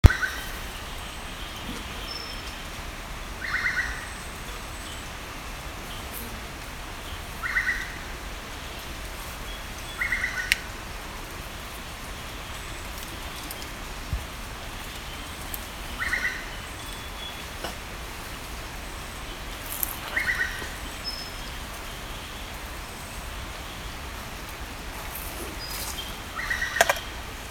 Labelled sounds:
Great Slaty Woodpecker (Mulleripicus pulverulentus)
- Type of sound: call, song
- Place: Kaeng Krachen National Park, Khao Pakarang, KM 7-12, Phetchaburi, Thailand
- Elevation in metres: 340
- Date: 2019-01-08 10:00